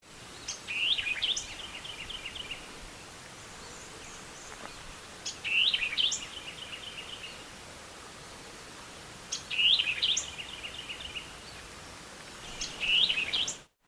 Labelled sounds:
White-eyed Vireo (Vireo griseus)
- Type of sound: song
- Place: Lost Maples SNA, Bandera County, Texas, United States